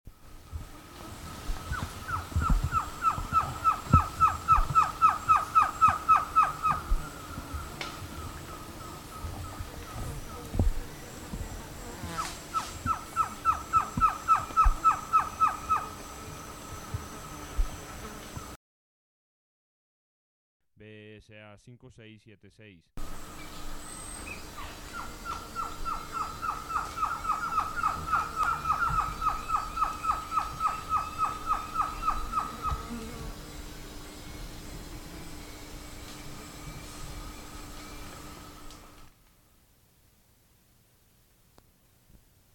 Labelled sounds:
Green-backed Trogon (Trogon viridis)
- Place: PNN Chiribiquete, cunaré- Amú, Colombia
- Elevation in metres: 350
- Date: 2001-01-02